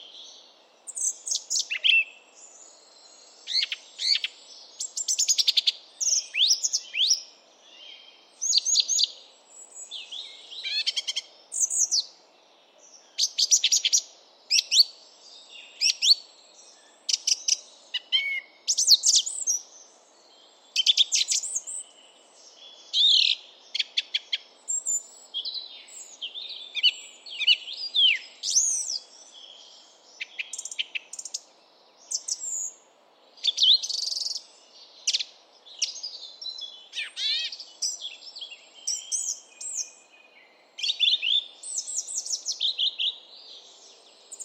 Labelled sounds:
Song Thrush (Turdus philomelos)
- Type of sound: song